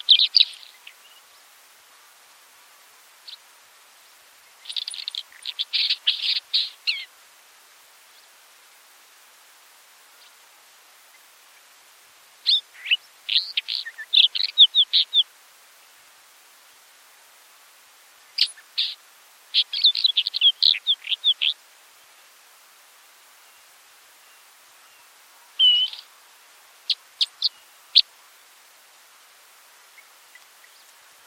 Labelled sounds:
Capped Wheatear (Oenanthe pileata)
- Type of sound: song